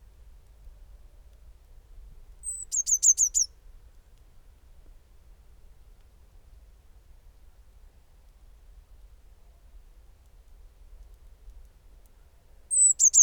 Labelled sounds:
Eurasian Blue Tit (Cyanistes caeruleus)
- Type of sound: call